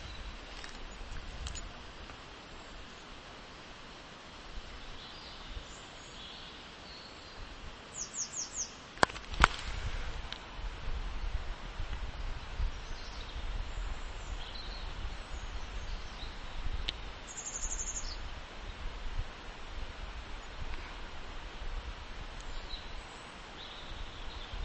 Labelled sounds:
Grey Wagtail (Motacilla cinerea)
- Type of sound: song